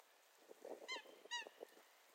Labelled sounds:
Eurasian Coot (Fulica atra)
- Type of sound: call, flight call
- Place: Arrondissement de Carcassonne (near La Redorte), Aude, Occitanie, France
- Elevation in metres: 90
- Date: 2023-03-19 22:00